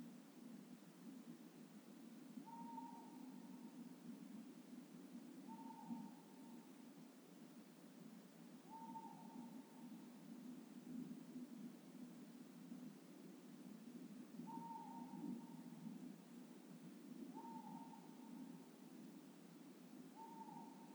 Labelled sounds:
Tawny Owl (Strix aluco)
- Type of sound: song